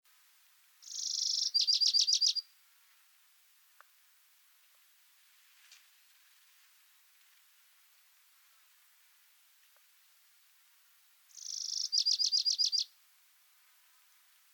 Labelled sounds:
Dark-eyed Junco (Junco hyemalis)
- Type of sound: song
- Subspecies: townsendi
- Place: Observatorio area, Sierra San Pedro Martir, Baja California, Mexico
- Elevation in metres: 2500
- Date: 2001-06-16 12:15
- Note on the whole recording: first recording of this individual of two, variant song type